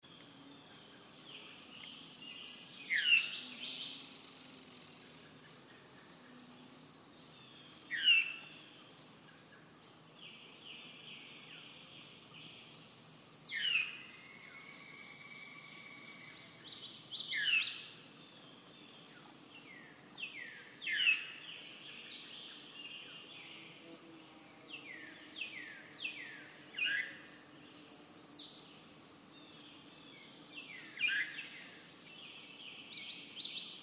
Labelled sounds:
Veery (Catharus fuscescens)
- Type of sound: alarm call
- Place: Danby (near Spencer), Tompkins County, New York, United States
- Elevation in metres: 460
- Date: 2020-06-05 08:00
- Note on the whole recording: PIWO call is at 4 seconds